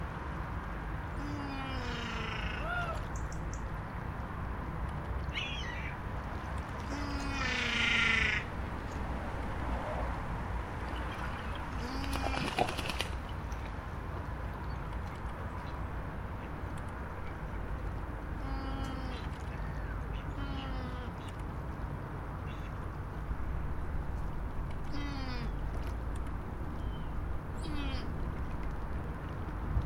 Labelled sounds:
Caspian Gull (Larus cachinnans)
- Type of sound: call
- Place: Blauer See, Dorsten, Nordrhein-Westfalen, Germany
- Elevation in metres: 30
- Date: 2016-11-27 13:45
- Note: Filtered out some traffic noise (Raven Lite), otherwise unaltered. Large male 2nd calendar year, feeding on plastic bag: this is a favourite spot for feeding ducks on an angling lake. Some noise from flapping ducks